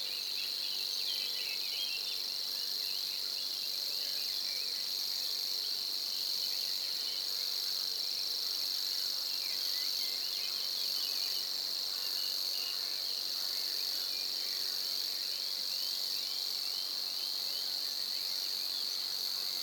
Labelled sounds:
Savi's Warbler (Locustella luscinioides)